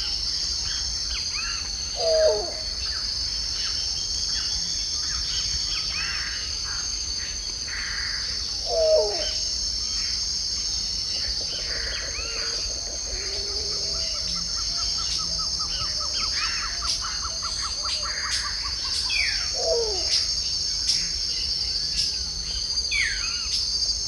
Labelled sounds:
Zigzag Heron (Zebrilus undulatus)
- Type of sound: call